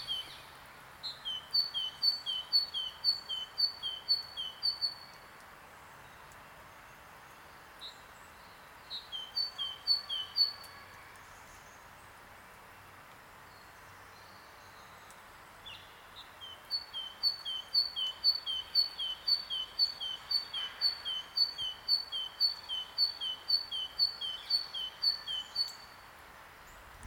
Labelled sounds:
Great Tit (Parus major)
- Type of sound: song